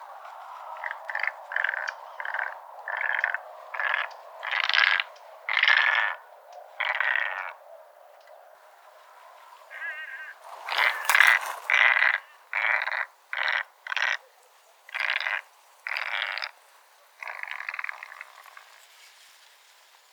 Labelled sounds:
Great Egret (Ardea alba)
- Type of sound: flight call
- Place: Grosseto, Provincia di Grosseto, Toscana, Italy
- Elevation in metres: 0
- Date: 2012-01-17 11:00